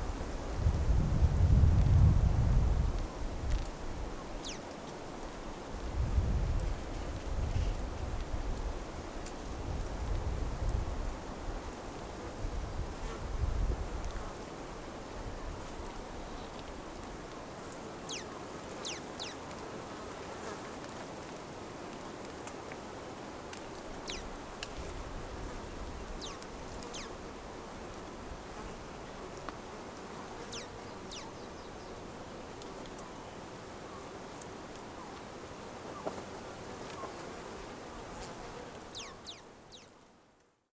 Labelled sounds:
Wine-throated Hummingbird (Selasphorus ellioti)